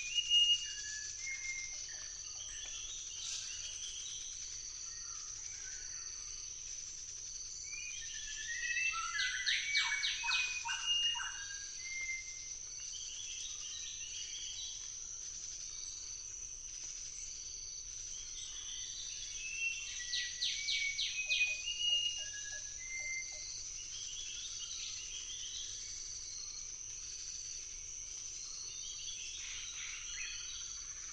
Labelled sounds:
Sooty-capped Babbler (Malacopteron affine)
- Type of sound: song